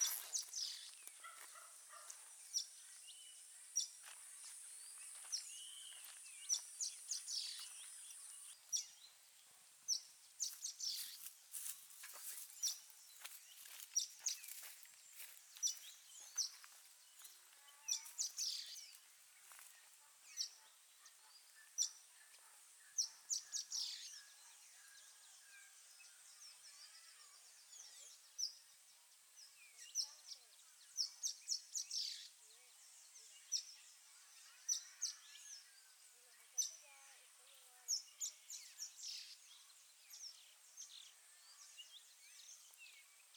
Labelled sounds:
Social Flycatcher (Myiozetetes similis)
- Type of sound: song